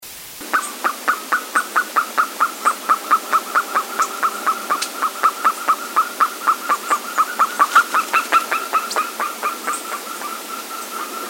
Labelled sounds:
Andean Guan (Penelope montagnii)
- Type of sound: call
- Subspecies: atrogularis
- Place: Yanacocha reserve, Pichincha, Ecuador
- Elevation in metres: 3500
- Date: 2001-04-11 09:00